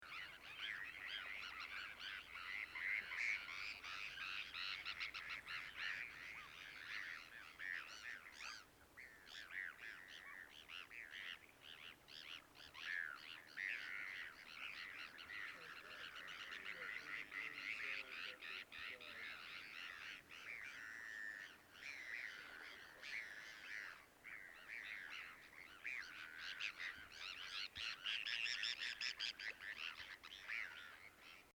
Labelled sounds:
Bonaparte's Gull (Chroicocephalus philadelphia)
- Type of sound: call
- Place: Beluga, Kenai Peninsula Borough, Alaska, United States
- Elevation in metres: 40
- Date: 2014-05-02 09:24
- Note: Calls from a group of birds foraging in the exposed mud of the Cook Inlet